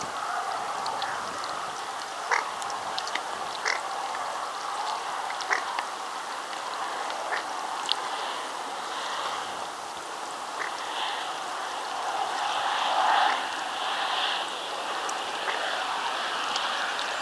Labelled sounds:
Barrow's Goldeneye (Bucephala islandica)